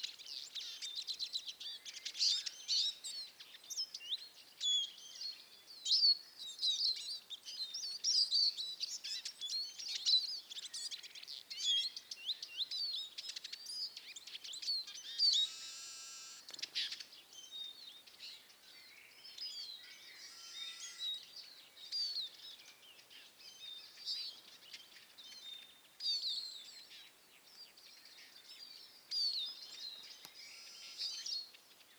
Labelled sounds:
Eurasian Siskin (Spinus spinus)